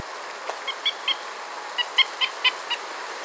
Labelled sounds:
Common Moorhen (Gallinula chloropus)
- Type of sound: flight call
- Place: Maarn, Utrechtse Heuvelrug, Utrecht, Netherlands
- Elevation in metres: 10
- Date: 2018-04-04 22:00